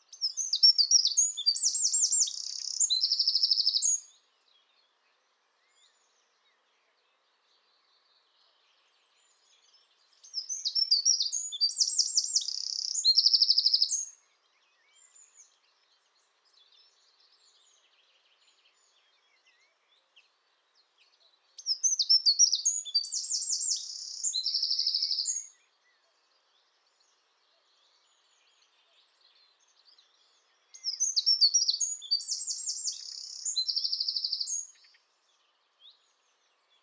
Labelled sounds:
Eurasian Wren (Troglodytes troglodytes)
- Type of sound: song